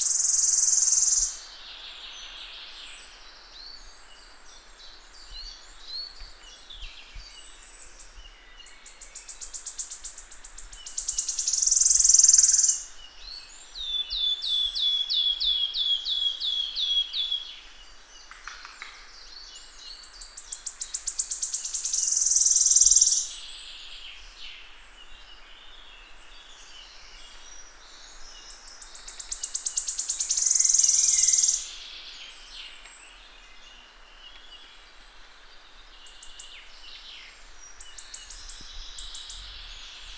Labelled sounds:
Wood Warbler (Phylloscopus sibilatrix)
- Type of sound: song